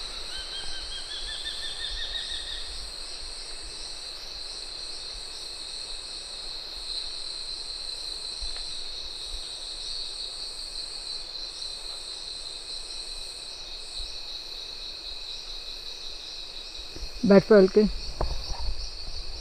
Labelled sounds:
Bat Falcon (Falco rufigularis)
- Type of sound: call